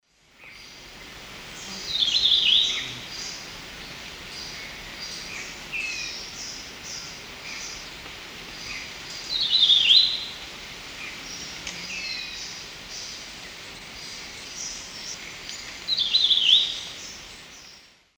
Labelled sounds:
Rufous-naped Greenlet (Pachysylvia semibrunnea)
- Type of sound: song
- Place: Napo: 3 km NW Guagua Sumaco, Ecuador
- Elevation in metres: 1260